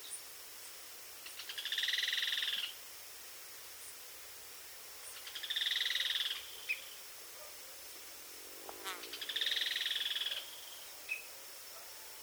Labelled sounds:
Yellow-chinned Spinetail (Certhiaxis cinnamomeus)
- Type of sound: song